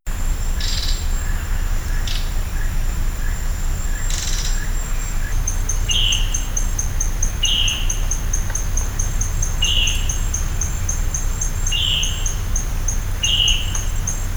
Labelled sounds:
White-breasted Wood Wren (Henicorhina leucosticta)
- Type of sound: song
- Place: Plantation Road, Panama Province, Panama
- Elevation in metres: 170
- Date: 2017-12-23 07:26
- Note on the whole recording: Two types of songs here, the first starting at 0:00, the second at 0:05. A different wren from that in XC397541. Recording was cut between the types of songs, and was normalized to -9 dB